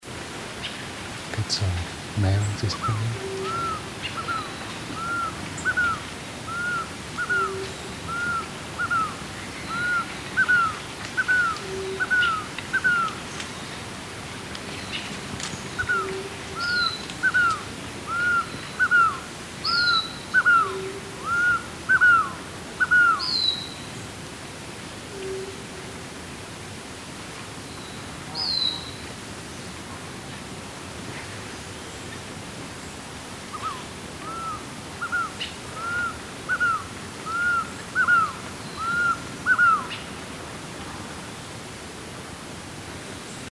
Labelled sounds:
White-tipped Quetzal (Pharomachrus fulgidus)
- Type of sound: song
- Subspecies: festatus
- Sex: male
- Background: Chlorophonia cyanea (calls), Geotrygon linearis (song)
- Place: Magdalena: San Lorenzo ridge, Sierra Nevada de Santa Marta, Colombia
- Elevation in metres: 2050
- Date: 2007-02-03 16:00
- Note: Humid forest. Krabbe (2008) cut 4. Tape reference: A 503-514